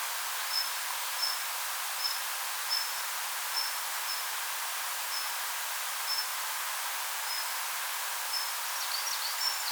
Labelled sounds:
Daurian Redstart (Phoenicurus auroreus)
- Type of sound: call
- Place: Baikal Ringing Station, Tankhoy, Irkutsk, Russian Federation
- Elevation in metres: 440
- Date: 2018-05-15 08:58